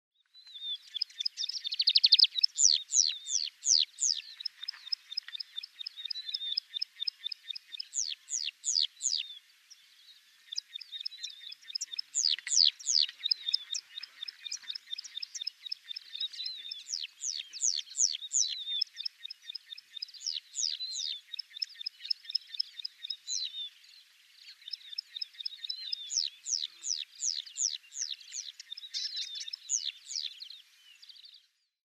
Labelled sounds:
Red-fronted Prinia (Prinia rufifrons)